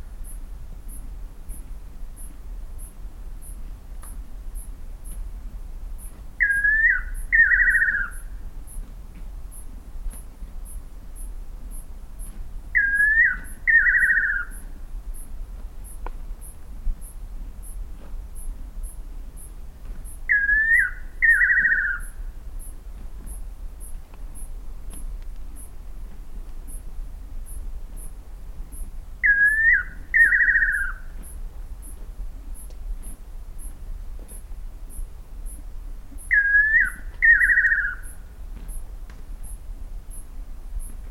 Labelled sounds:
Black-shouldered Nightjar (Caprimulgus nigriscapularis)
- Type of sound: song